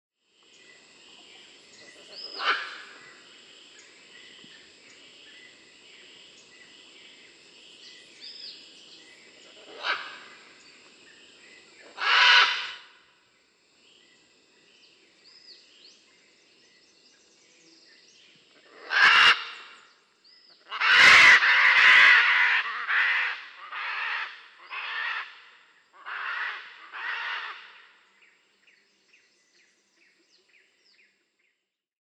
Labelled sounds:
Scarlet Macaw (Ara macao)